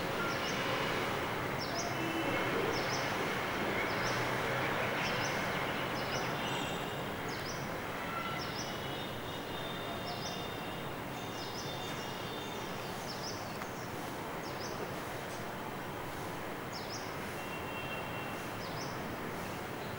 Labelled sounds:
Hume's Leaf Warbler (Phylloscopus humei)
- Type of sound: call
- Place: Pune, Maharashtra, India
- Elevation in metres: 850
- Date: 2017-01-02 07:30
- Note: the recording was not modified in any manner. The entire length in which the bird could be heard has been uploaded. Its call can be heard off and on from November to mid-February (winter months)